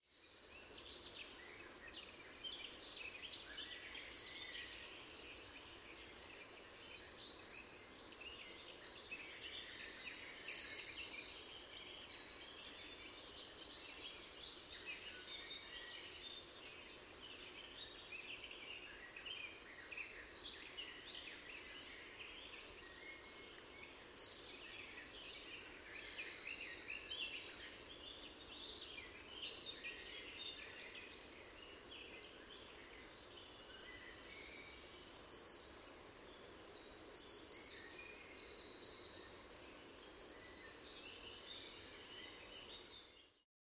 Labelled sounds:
Spotted Flycatcher (Muscicapa striata)
- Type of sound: song
- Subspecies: striata
- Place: Bjuv, Skåne County, Sweden
- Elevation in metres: 50
- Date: 2013-06-05 09:00
- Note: Bird singing from dry tree, at c 5 m elevation in forest opening